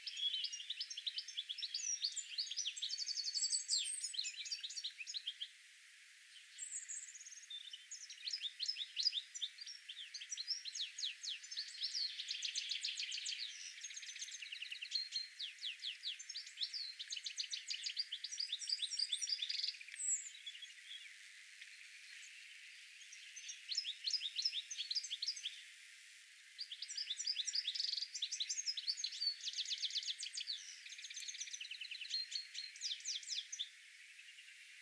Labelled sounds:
European Goldfinch (Carduelis carduelis)
- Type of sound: song